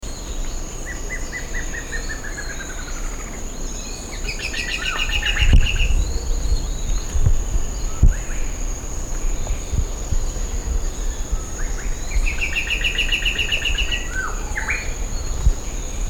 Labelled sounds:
Western Fire-eye (Pyriglena maura)
- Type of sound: song
- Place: Rio Palenque, Patricia Pilar, Pichincha, Ecuador
- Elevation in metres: 200
- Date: 2005-04-23